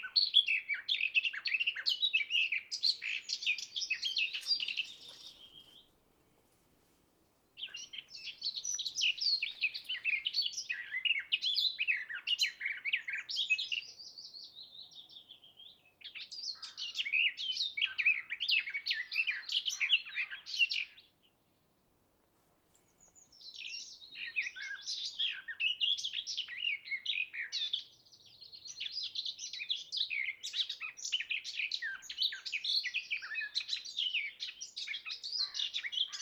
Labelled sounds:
Garden Warbler (Sylvia borin)
- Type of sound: song